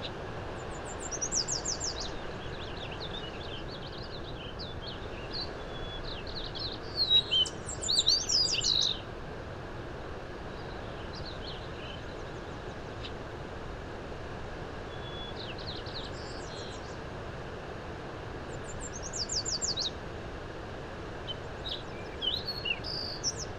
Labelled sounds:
Slate-colored Fox Sparrow (Passerella schistacea)